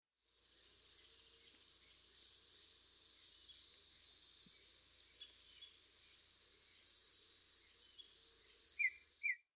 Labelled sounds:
Yellow-olive Flatbill (Tolmomyias sulphurescens)
- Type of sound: song
- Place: Esquinas lodge, Piedras Blancas NP, Puntarenas, Costa Rica
- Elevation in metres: 100
- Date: 2010-03-19 17:00